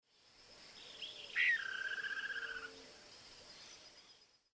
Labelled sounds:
Swainson's Flycatcher (Myiarchus swainsoni)
- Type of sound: song
- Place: Estancia El Potrero (casco), Gualeguaychu_Entre Rios, Argentina
- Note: Sporadic